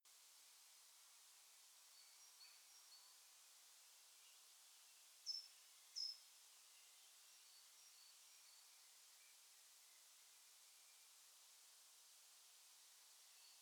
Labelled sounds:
Short-toed Treecreeper (Certhia brachydactyla)
- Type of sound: song
- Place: Arnhem, Arnhem, Gelderland, Netherlands
- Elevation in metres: 10
- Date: 2017-05-08 06:03